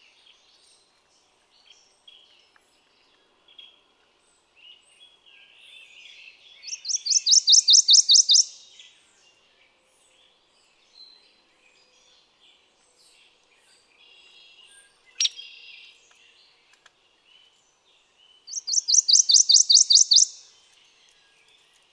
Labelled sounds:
Prothonotary Warbler (Protonotaria citrea)